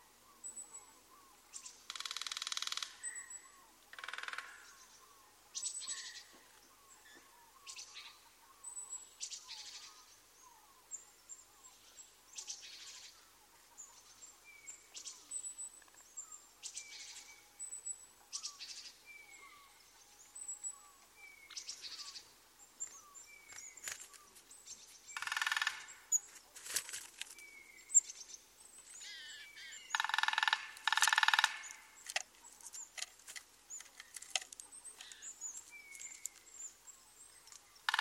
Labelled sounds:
Lesser Spotted Woodpecker (Dryobates minor)
- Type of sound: drumming